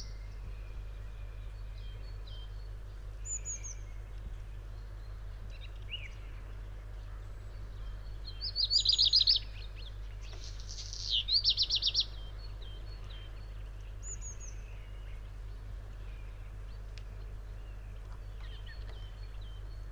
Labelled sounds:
Black Redstart (Phoenicurus ochruros)
- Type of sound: song